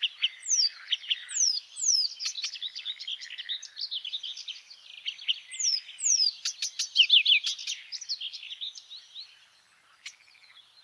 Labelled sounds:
Blyth's Reed Warbler (Acrocephalus dumetorum)